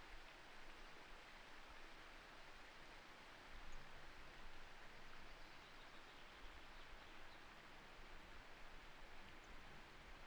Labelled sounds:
Marsh Tit (Poecile palustris)